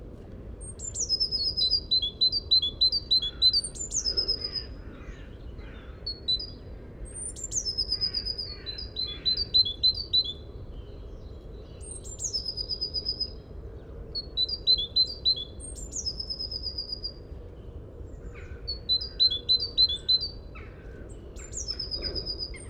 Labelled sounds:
Great Tit (Parus major)
- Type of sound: song
- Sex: male
- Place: Great Britain (near Saint Mellons), Cardiff, Wales, United Kingdom
- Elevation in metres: 10
- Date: 2023-01-23 12:17
- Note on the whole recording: It is unusual to hear a 3 note song, but i have recorded 3 note songs from my local patch previously. XC725613 and XC725611 refer respectively. Although the song of 613 is much slower than this current recording, the notes are similar in pitch and duration. The notes of 611 are sung quicker and sound more metallic. The bird captured in this recording may be an offpsring of the bird in the previously uploaded recordings